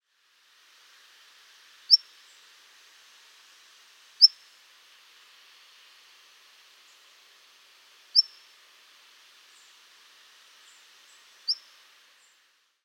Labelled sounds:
Black Redstart (Phoenicurus ochruros)
- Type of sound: call
- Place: Arrondissement d'Arcachon (near Lège-Cap-Ferret), Gironde, Nouvelle-Aquitaine, France
- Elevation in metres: 10
- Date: 2021-09-26 11:00